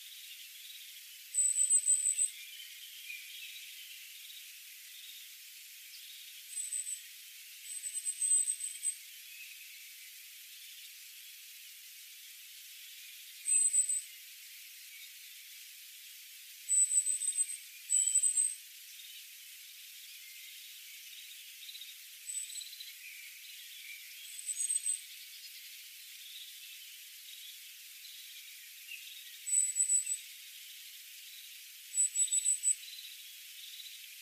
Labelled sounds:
Common Firecrest (Regulus ignicapilla)